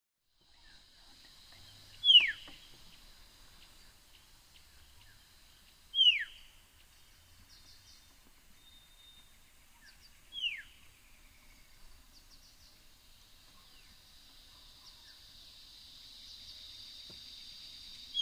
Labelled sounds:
Chestnut-winged Starling (Onychognathus fulgidus)
- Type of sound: call
- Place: Kakum National Park, Ghana
- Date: 2022-03-22 10:00